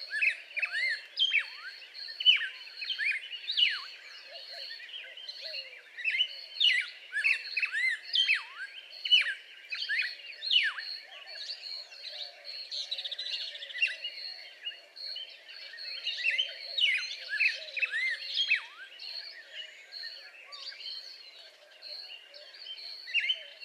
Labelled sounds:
Yellow Grosbeak (Pheucticus chrysopeplus)
- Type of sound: song